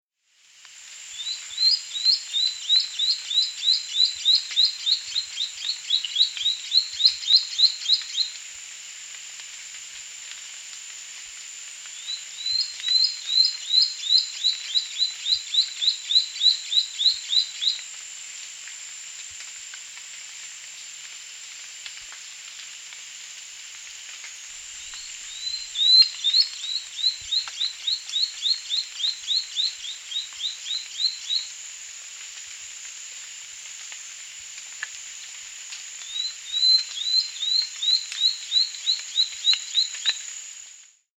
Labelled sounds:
Plain-throated Antwren (Isleria hauxwelli)
- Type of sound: song
- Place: Muyuna lodge, Loreto, Peru
- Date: 2010-08-03 8:30